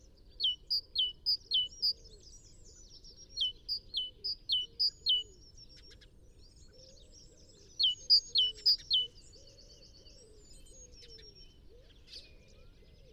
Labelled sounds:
Great Tit (Parus major)
- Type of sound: song
- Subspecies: newtoni
- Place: Ryedale District (near Helperthorpe), North Yorkshire, England, United Kingdom
- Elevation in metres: 80
- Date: 2018-03-22 04:58
- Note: Great tit song ... call ... not filtered ... parabolic ... background noise